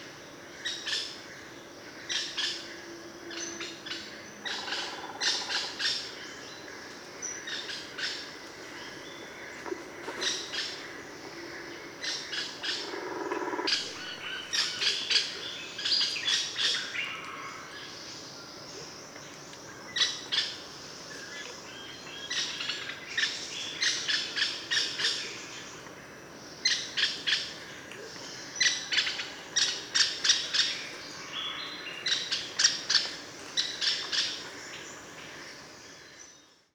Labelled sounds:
Pale-headed Woodpecker (Gecinulus grantia)
- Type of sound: call
- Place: Cat Tien National Park, Cochinchina, Vietnam
- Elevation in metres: 70
- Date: 2013-01-03 07:29